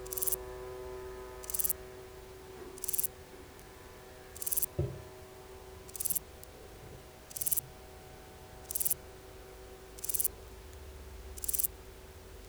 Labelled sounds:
Sardinian Straw Grasshopper (Euchorthippus sardous)
- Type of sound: calling song